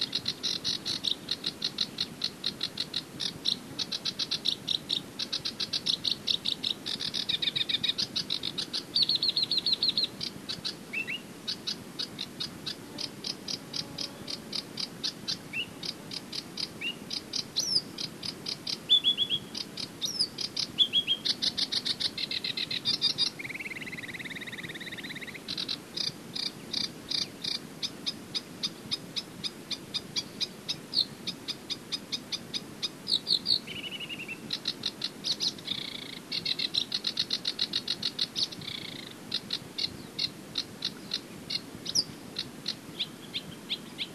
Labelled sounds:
Sedge Warbler (Acrocephalus schoenobaenus)
- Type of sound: song